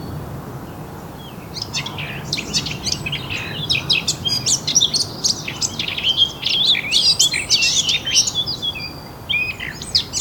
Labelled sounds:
Eurasian Blackcap (Sylvia atricapilla)
- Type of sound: song
- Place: Rhineland-Palatinate (near Cochem), Rheinland-Pfalz, Germany
- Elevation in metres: 200
- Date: 2017-04-06 15:30